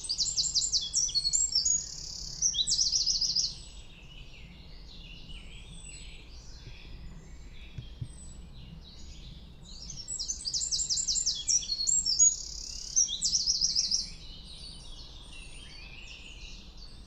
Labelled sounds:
Eurasian Wren (Troglodytes troglodytes)
- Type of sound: song